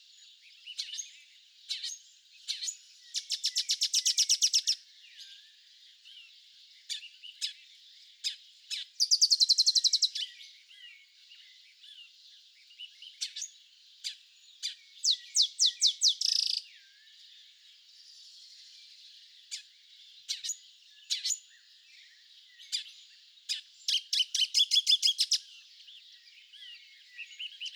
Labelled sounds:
White-throated Towhee (Melozone albicollis)
- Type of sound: song